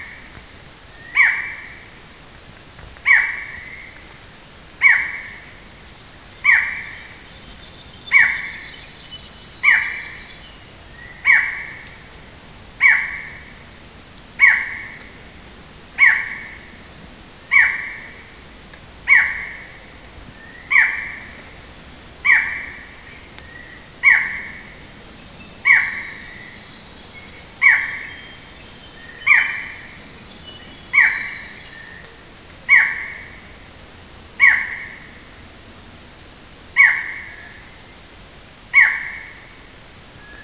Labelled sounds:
Barred Forest Falcon (Micrastur ruficollis)
- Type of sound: call